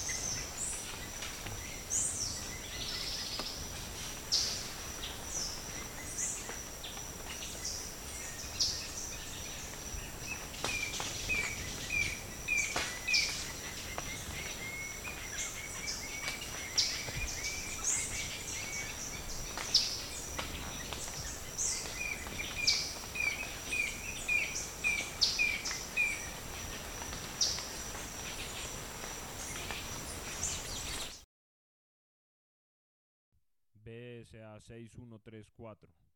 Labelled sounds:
Yellow-throated Antwren (Myrmotherula ambigua)